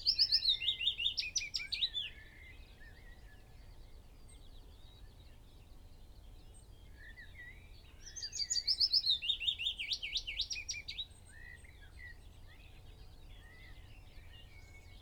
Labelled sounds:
Willow Warbler (Phylloscopus trochilus)
- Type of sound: song